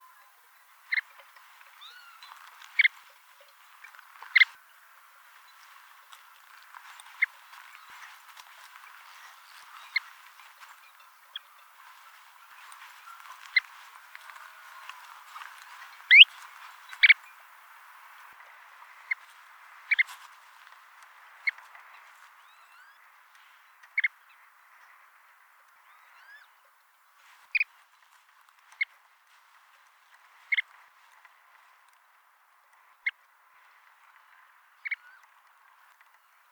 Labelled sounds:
Kentish Plover (Charadrius alexandrinus)
- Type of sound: call
- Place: Letea, Comuna C. A. Rosetti, Județul Tulcea, Romania
- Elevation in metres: 0
- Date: 2014-05-08 16:00